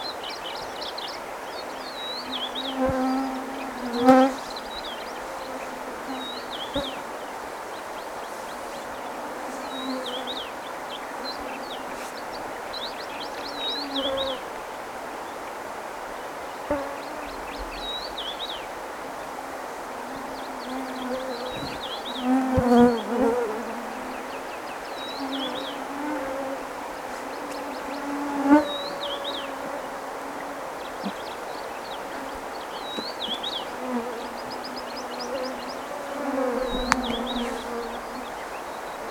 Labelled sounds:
Common Rosefinch (Carpodacus erythrinus)
- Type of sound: song